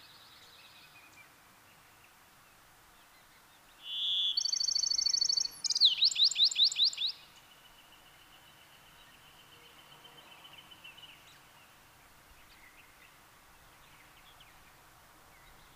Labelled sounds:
Bachman's Sparrow (Peucaea aestivalis)
- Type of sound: song